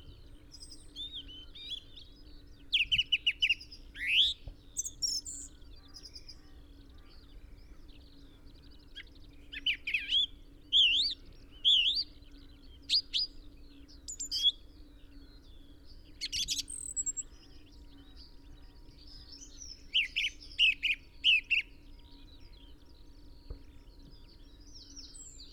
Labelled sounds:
Song Thrush (Turdus philomelos)
- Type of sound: song